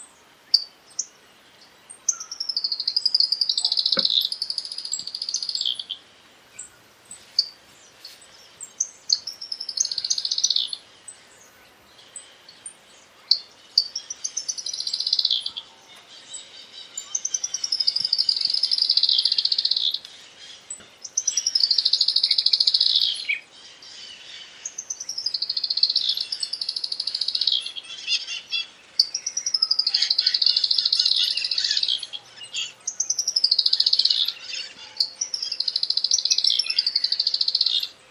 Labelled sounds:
Fork-tailed Flycatcher (Tyrannus savana)
- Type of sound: song